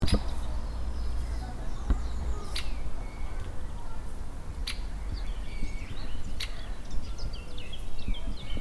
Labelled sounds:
Great Spotted Woodpecker (Dendrocopos major)
- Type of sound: call, song
- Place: Göttingen (Bovenden), Niedersachsen, Germany
- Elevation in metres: 160
- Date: 2018-04-08 16:30
- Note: A pair was seen and heard in riparian vegetation within the town of Bovenden in a channel. Recording distance was 15 meters